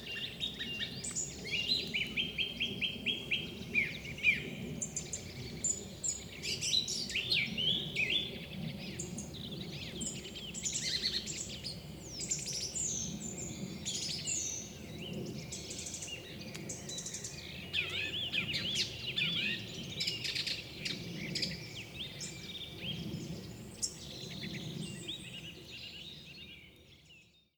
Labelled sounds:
Song Thrush (Turdus philomelos)
- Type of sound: song